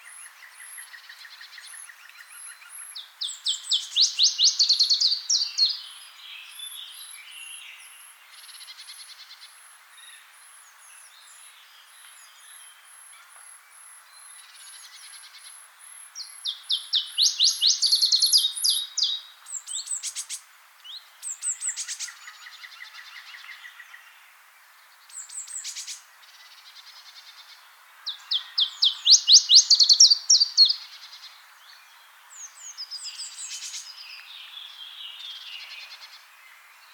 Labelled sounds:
Iberian Chiffchaff (Phylloscopus ibericus)
- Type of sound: song
- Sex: male
- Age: adult
- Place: Great Britain (near Kesgrave), Suffolk, England, United Kingdom
- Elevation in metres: 40
- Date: 2021-04-18 13:00
- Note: Iberian Chiffchaff present for second day. Applied high pass filter and -3dB normalization